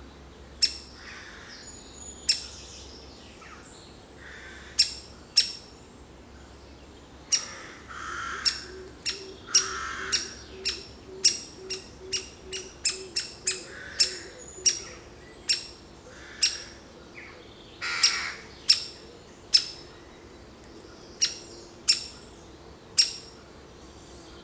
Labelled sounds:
Great Spotted Woodpecker (Dendrocopos major)